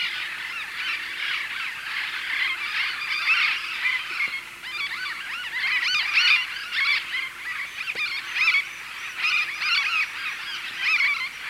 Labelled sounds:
Yellow-eared Parrot (Ognorhynchus icterotis)
- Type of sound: perched and flying birds at roost